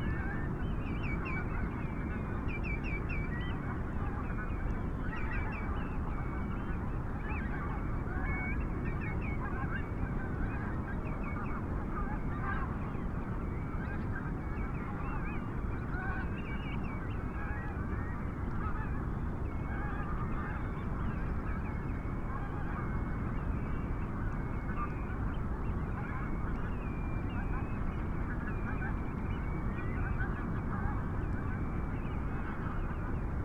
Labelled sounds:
Pink-footed Goose (Anser brachyrhynchus)